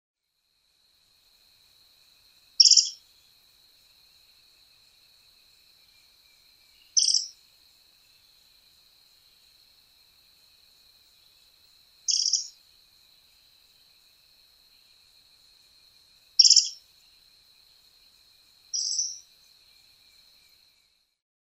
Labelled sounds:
Ochre-breasted Foliage-gleaner (Anabacerthia lichtensteini)
- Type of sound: call
- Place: Yacutinga Lodge, Andresito, Misiones, Argentina
- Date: 2003-03-18